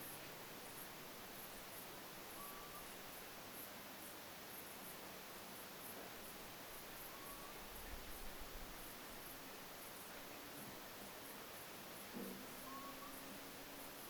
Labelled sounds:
Little Owl (Athene noctua)
- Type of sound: call